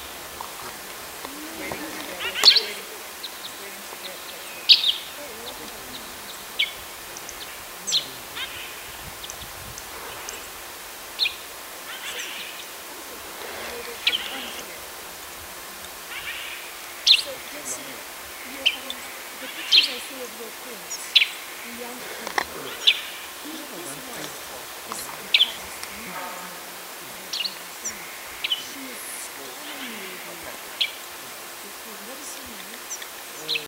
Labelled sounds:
Red Crossbill (Loxia curvirostra)